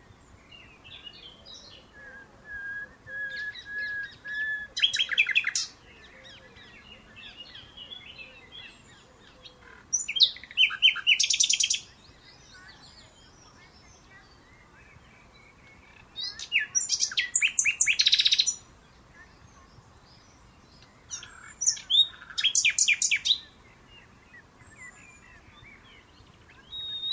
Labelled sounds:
Common Nightingale (Luscinia megarhynchos)
- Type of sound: song